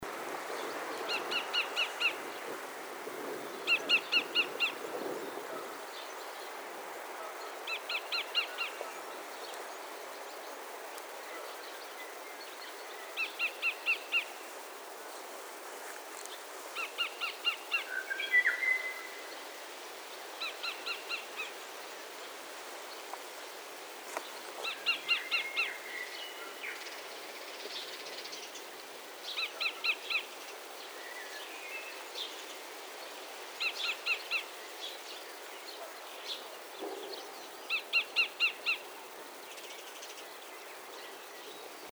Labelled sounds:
Sacred Kingfisher (Todiramphus sanctus)
- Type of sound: song
- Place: Akaroa, Canterbury, New Zealand
- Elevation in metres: 0
- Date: 2014-12-05 19:30
- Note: Natural vocalization from a bird (with a second in the background) perched about 5m up on wire over field